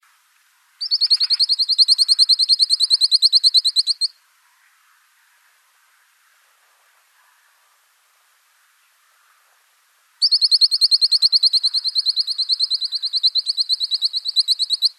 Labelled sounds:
Pleske's Ground Jay (Podoces pleskei)
- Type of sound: song
- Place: Golestan Province, Iran
- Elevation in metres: 1500
- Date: 2019-04-28 08:00